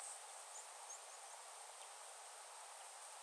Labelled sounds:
Meadow Pipit (Anthus pratensis)
- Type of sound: flight call
- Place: Naturerlebniszentrum Blumberger Mühle, Germany
- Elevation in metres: 40
- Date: 2024-01-09 10:52